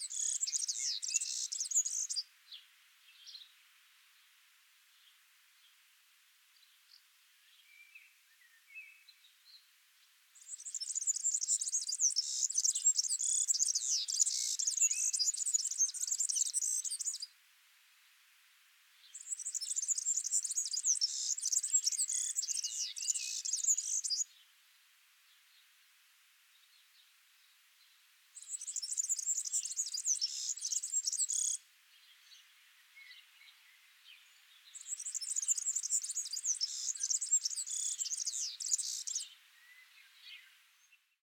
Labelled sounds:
European Serin (Serinus serinus)
- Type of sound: song